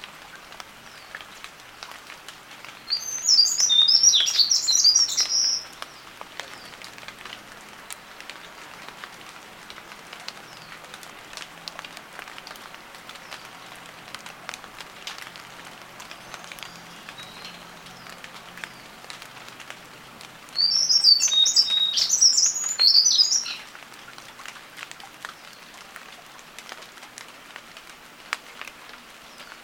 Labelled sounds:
Himalayan Shortwing (Brachypteryx cruralis)
- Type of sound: song